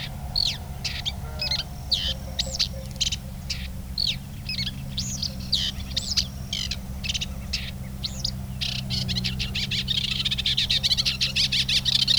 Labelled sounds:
Sykes's Warbler (Iduna rama)
- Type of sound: song
- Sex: male
- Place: Karaulbazar District, Bukhara Province, Uzbekistan
- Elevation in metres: 220
- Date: 2014-05-09 04:30